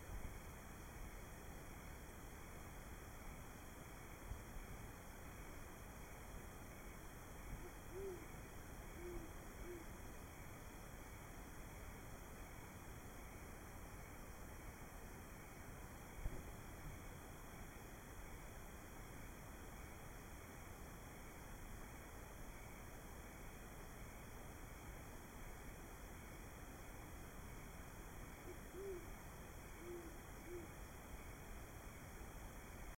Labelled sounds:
Great Horned Owl (Bubo virginianus)
- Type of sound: song